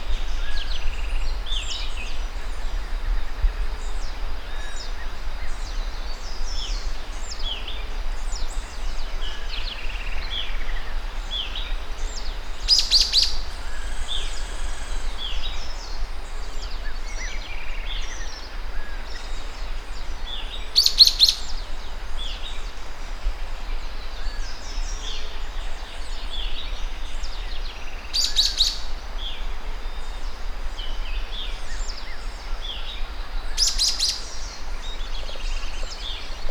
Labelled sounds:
Black-billed Scythebill (Campylorhamphus falcularius)
- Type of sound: call
- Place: Macarani, Bahia, Brazil
- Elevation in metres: 320
- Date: 2016-10-01 06:30